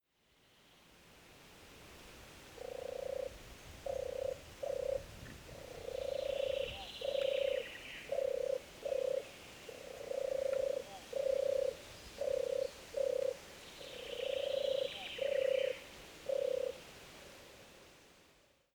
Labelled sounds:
European Turtle Dove (Streptopelia turtur)
- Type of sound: song
- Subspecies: arenicola
- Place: Forêt du Remel, Menzel Jemil, Gouvernorat de Bizerte, Tunisia
- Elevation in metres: 20
- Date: 2015-05-11 18:30